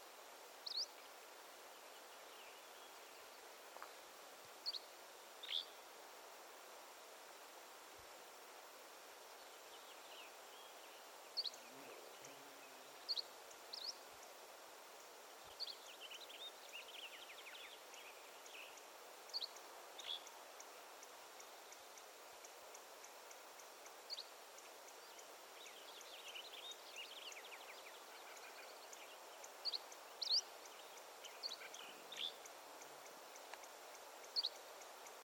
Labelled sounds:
American Dusky Flycatcher (Empidonax oberholseri)
- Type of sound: song